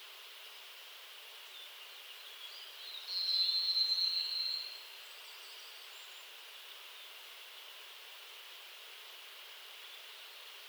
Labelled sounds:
Varied Thrush (Ixoreus naevius)
- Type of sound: song